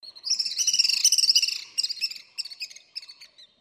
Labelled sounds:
House Swift (Apus nipalensis)
- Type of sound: call
- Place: Doi Chiang Dao, near temple, Thailand
- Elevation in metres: 550
- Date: 2015-02-20 12:00
- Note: calling while sitting on nest